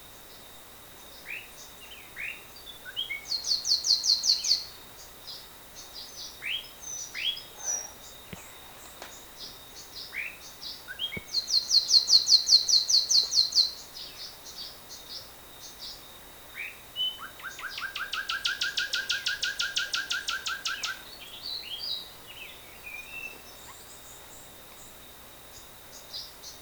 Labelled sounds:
Sepia-brown Wren (Cinnycerthia olivascens)